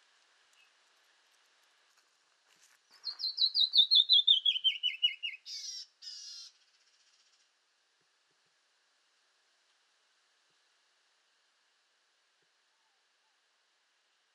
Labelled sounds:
Canyon Wren (Catherpes mexicanus)
- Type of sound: song